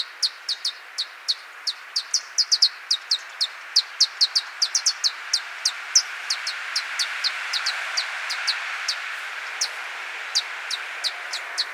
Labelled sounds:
Rufous-capped Brushfinch (Atlapetes pileatus)
- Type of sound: call